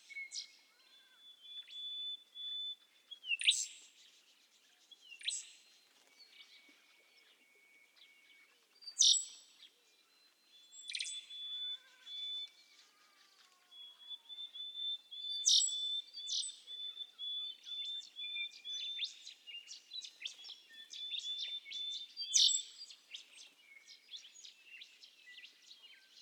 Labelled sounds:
Rufous Songlark (Cincloramphus mathewsi)